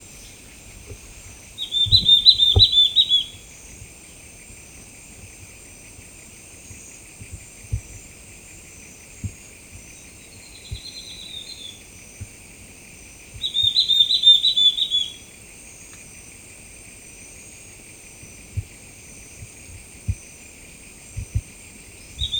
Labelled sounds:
Ferruginous-backed Antbird (Myrmoderus ferrugineus)
- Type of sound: song
- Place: Presidente Figueiredo, Amazonas, Brazil
- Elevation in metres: 100
- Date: 2018-04-07 07:30